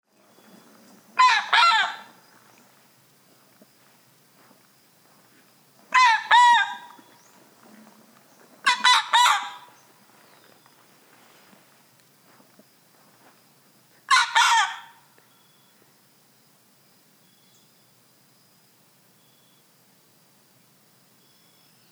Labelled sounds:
Red-throated Caracara (Ibycter americanus)
- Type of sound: call
- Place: RNA Arrierito Antioqueño, Anorí, Antioquia, Colombia
- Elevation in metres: 1200
- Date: 2017-01-22 16:31
- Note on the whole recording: Same individual featured in XC365683. Habitat: roadside, secondary forest